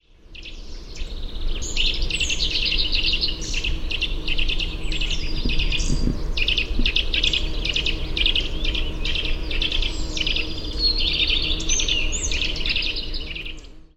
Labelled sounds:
Eurasian Nuthatch (Sitta europaea)
- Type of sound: call
- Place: Tullgarns slott, Södertälje, Stockholms län, Sweden
- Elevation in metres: 20
- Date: 2020-05-29 08:30